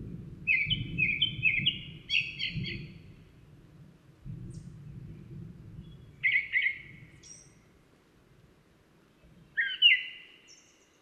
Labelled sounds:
Black Thrush (Turdus infuscatus)
- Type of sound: song